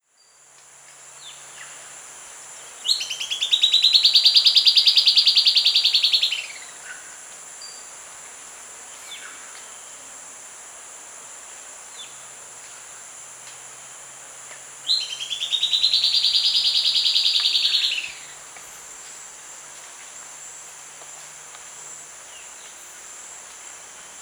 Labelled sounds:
Silvered Antbird (Sclateria naevia)
- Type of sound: song
- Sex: male
- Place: Cirandeira Bela, Manacapuru, Amazonas, Brazil
- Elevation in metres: 20
- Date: 2019-04-01 07:05
- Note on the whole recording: A male actively singing in the low bush by the creek